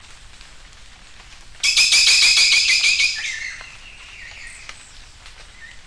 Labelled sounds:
Blue-bellied Parrot (Triclaria malachitacea)
- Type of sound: call
- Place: Ubatuba - Folha Seca road, Sao Paulo, Brazil
- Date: 2004-07-23 08:30
- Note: ID certainty 100%. (Archiv. tape 322 side A track 1 seq. B)